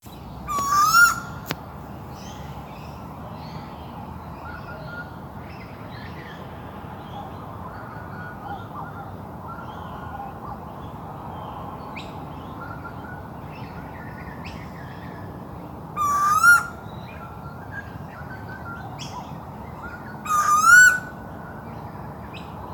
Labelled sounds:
Pacific Koel (Eudynamys orientalis)
- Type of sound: call
- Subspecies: cyanocephalus
- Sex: male
- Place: Bundaberg Central, Bundaberg Regional, Queensland, Australia
- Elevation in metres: 10
- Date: 2020-09-29 06:01